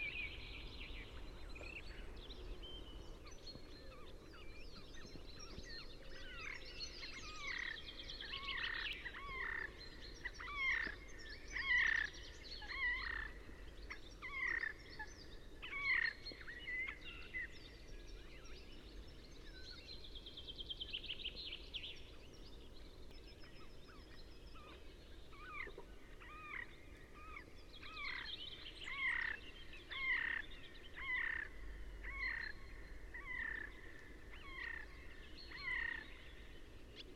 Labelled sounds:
Horned Grebe (Podiceps auritus)
- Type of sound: call